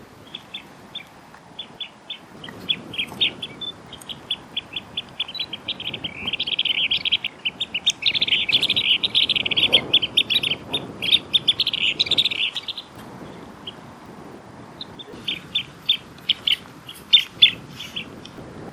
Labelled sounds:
Collared Plover (Charadrius collaris)
- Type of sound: song
- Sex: female, male
- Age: adult
- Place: Mostardas, Rio Grande do Sul, Brazil
- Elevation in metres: 10
- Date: 2021-11-09 17:57